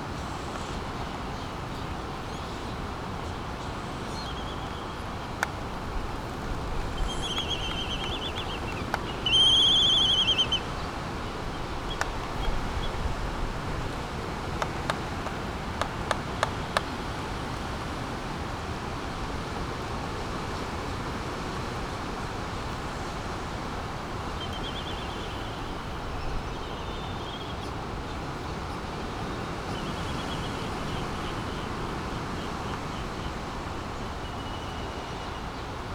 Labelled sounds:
Laysan Albatross (Phoebastria immutabilis)
- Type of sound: display